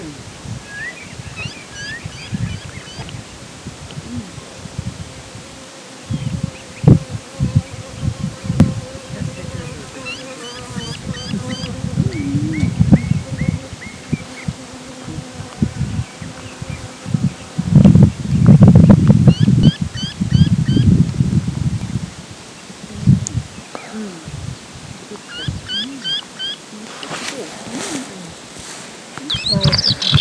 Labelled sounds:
Red-throated Wryneck (Jynx ruficollis)
- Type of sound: call
- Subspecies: ruficollis
- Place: Creighton, East Griqualand, KwaZulu-Natal, South Africa
- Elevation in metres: 1400
- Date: 2014-08-09 12:00
- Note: Chat calls at end - feint calls of Cape Rock Thrush & Bokmakierie as well